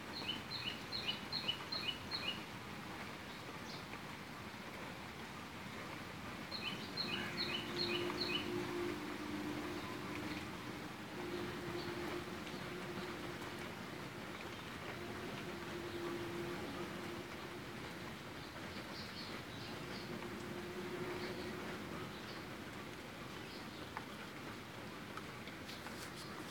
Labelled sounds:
Common Tailorbird (Orthotomus sutorius)
- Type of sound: call